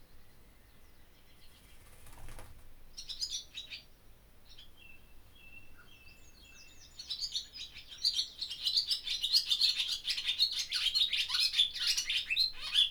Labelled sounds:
Barn Swallow (Hirundo rustica)
- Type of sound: song
- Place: Ryedale District (near Helperthorpe), North Yorkshire, England, United Kingdom
- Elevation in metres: 80
- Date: 2017-06-14 04:20